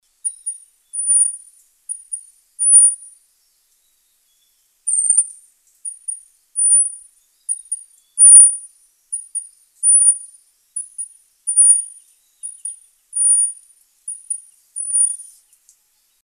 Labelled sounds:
Bornean Stubtail (Urosphena whiteheadi)
- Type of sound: song
- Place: Mount Kinabalu, Sabah, Borneo, Malaysia
- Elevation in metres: 3600
- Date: 2018-07-03